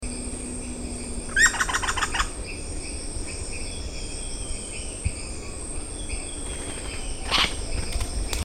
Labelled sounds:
Rufous-headed Woodpecker (Celeus spectabilis)
- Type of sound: alarm call, song
- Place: Rio Branco, Acre, Brazil
- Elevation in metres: 150
- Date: 2013-10-09 16:00